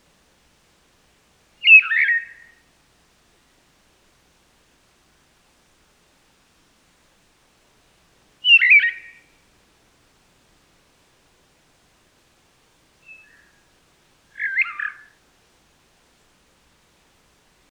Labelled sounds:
Amami Thrush (Zoothera major)
- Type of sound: song